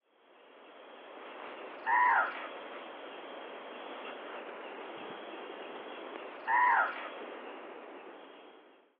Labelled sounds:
Blyth's Frogmouth (Batrachostomus affinis)
- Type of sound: call
- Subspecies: affinis
- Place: Perlis (near Kaki Bukit), Perlis, Malaysia
- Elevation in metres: 220
- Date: 2024-02-13 05:30